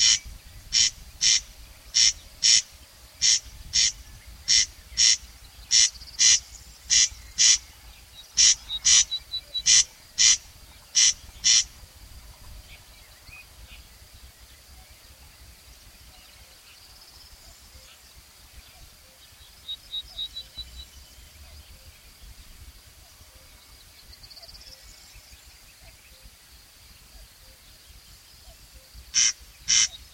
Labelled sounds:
Corn Crake (Crex crex)
- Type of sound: song